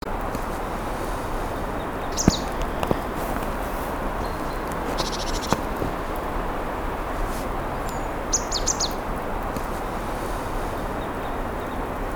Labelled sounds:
Marsh Tit (Poecile palustris)
- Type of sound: call
- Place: Cheboksary, gorod Cheboksary, Chuvashia, Russian Federation
- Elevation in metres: 150
- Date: 2014-01-10 13:00